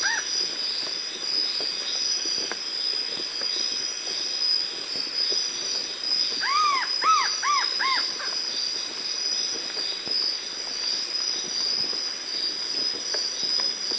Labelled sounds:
Moluccan Owlet-nightjar (Aegotheles crinifrons)
- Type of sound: song